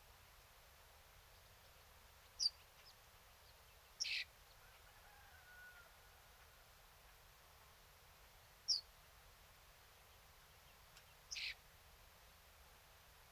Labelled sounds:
Corn Bunting (Emberiza calandra)
- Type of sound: call